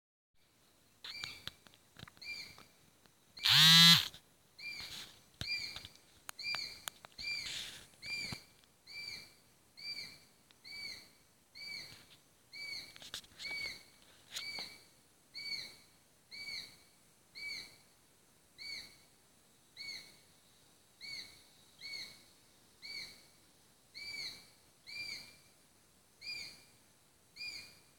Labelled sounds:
Crested Eagle (Morphnus guianensis)
- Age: juvenile
- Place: Chalalán Lodge, Parque Nacional Madidi, La Paz, Bolivia
- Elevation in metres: 360
- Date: 2016-07-15 03:00
- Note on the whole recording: The calling individuals was being bothered by flying insects, possibly bees. Seen while calling, lifting its claw to clean its face. Locals were familiar with the bird on the nest. The nest was 12 metres in the fork of two large branches, difficult to find the nest because it was hidden by the two large branched. The bird never sang when on nest. When I returned in June, the juvenile Crested Eagle was singing (this recorded) close to where the nest was, but all the nesting material had been removed. Suggesting Crested Eagles do not re-use nests, and might actual destroy nests after use. This nest was also in an emergent Almendrillo tree, similar to the perched Crested Eagle recordings in Rio Eslabon, Madidi NP